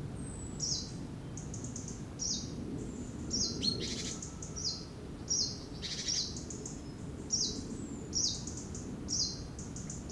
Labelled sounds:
Greenish Warbler (Phylloscopus trochiloides)
- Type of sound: call